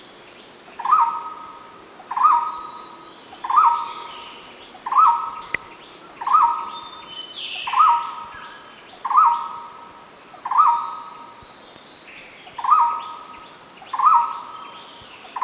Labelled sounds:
Necklaced Barbet (Psilopogon auricularis)
- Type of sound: song
- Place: Đạ M'Rong, Đam Rông, Lâm Đồng, Vietnam
- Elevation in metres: 1650
- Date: 2018-03-30 07:50